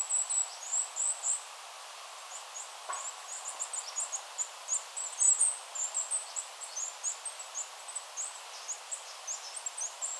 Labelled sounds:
Goldcrest (Regulus regulus)